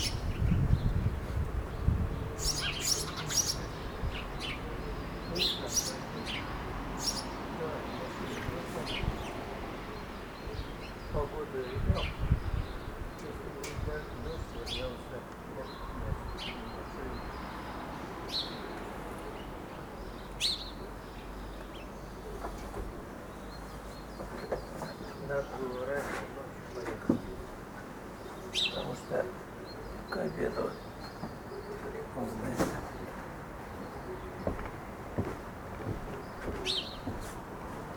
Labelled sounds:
House Sparrow (Passer domesticus)